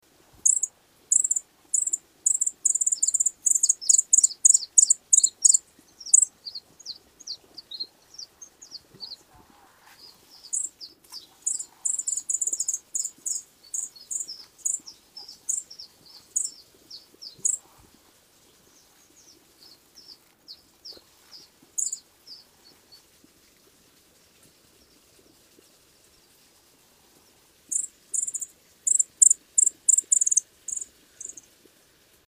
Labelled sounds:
Sapphire-vented Puffleg (Eriocnemis luciani)
- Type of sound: song
- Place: Yanacocha reserve, Pichincha, Ecuador
- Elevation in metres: 3500
- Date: 2010-07-18 10:00